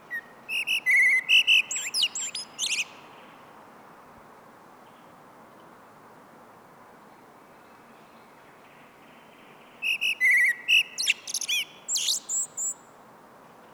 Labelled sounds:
Common Blackbird (Turdus merula)
- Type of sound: song